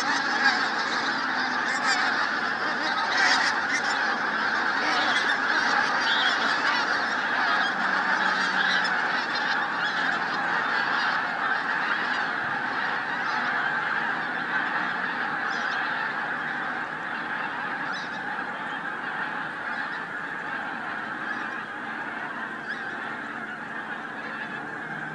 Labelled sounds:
Pink-footed Goose (Anser brachyrhynchus)